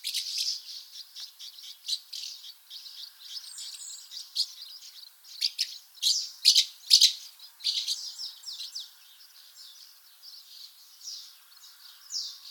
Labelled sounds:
Common House Martin (Delichon urbicum)